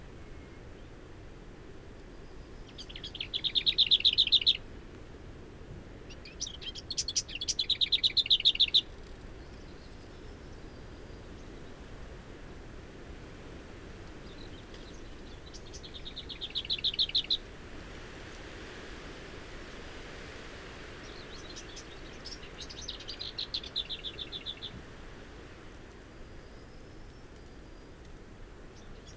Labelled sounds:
Lesser Whitethroat (Curruca curruca)
- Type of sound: song
- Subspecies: curruca
- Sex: male
- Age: adult
- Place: Ryedale District (near Helperthorpe), North Yorkshire, England, United Kingdom
- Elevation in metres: 80
- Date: 2020-05-23 08:07